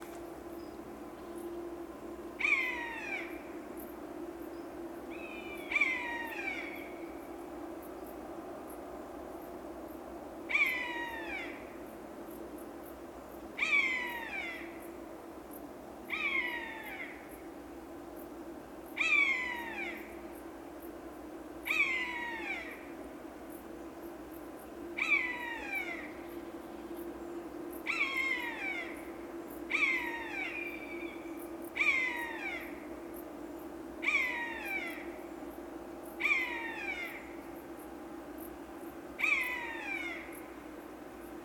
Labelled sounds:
Common Buzzard (Buteo buteo)
- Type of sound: begging call, call
- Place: Gmina Rydzyna (near Kąkolewo), Leszno County, Greater Poland Voivodeship, Poland
- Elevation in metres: 130
- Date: 2022-07-24 19:55